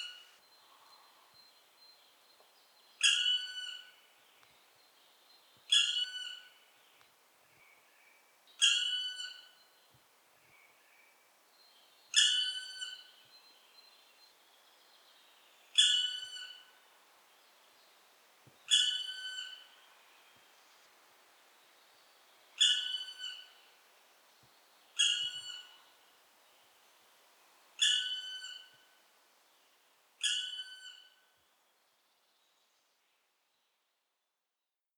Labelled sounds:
Black Woodpecker (Dryocopus martius)
- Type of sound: call